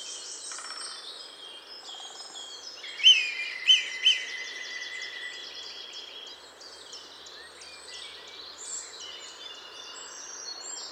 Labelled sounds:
Red Kite (Milvus milvus)
- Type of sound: alarm call